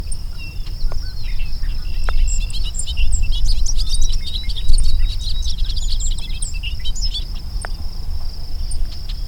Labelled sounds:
Bobolink (Dolichonyx oryzivorus)
- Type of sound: song
- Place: Michigan, Sharonville SGA, United States
- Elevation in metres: 250
- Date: 2008-06-13